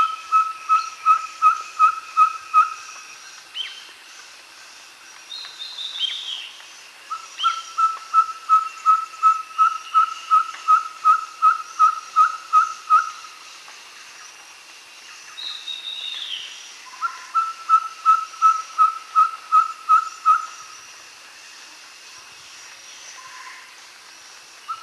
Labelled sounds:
Ferruginous Pygmy Owl (Glaucidium brasilianum)
- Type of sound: song